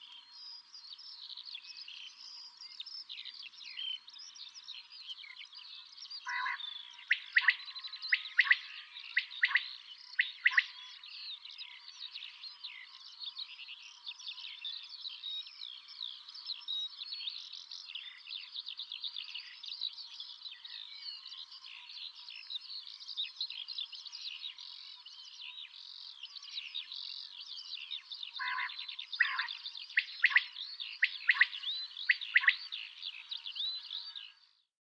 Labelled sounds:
Common Quail (Coturnix coturnix)
- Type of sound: song